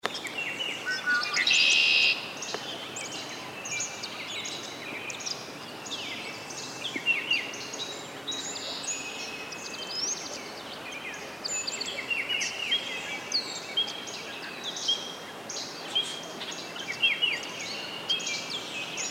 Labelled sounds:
Red-winged Blackbird (Agelaius phoeniceus)
- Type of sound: song
- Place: Caroline (near Brooktondale), Tompkins County, New York, United States
- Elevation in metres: 460
- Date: 2019-06-07 09:00